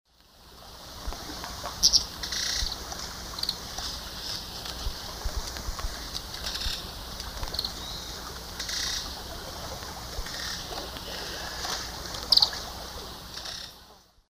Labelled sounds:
White-banded Swallow (Atticora fasciata)
- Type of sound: call
- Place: Sucumbíos: 'La Selva Jungle Lodge', n bank Río Napo, Ecuador
- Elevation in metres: 220